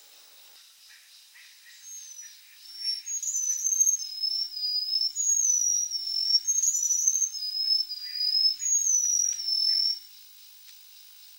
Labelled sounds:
Rufous-browed Flycatcher (Anthipes solitaris)
- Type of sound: song
- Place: Fraser's Hill, Pahang, Malaysia
- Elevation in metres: 1200
- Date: 2014-07-26 11:00